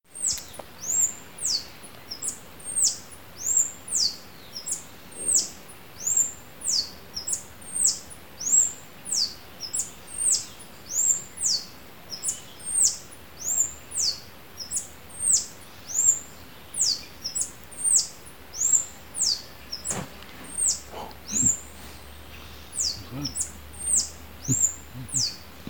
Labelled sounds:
Perija Brushfinch (Arremon perijanus)
- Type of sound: song
- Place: Cesar, Manaure, Serranía del Perijá, arriba de El Cinco, Colombia
- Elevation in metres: 2800
- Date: 2017-12-06 07:00